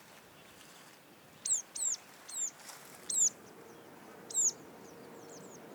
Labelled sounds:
Red-throated Pipit (Anthus cervinus)
- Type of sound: call
- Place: Taung Tha Man Lake, Mandalay, Myanmar
- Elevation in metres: 70
- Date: 2019-10-28 10:35